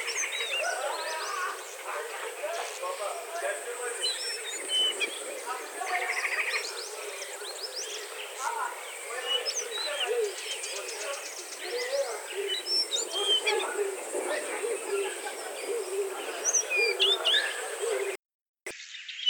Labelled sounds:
Silverbird (Empidornis semipartitus)
- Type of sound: song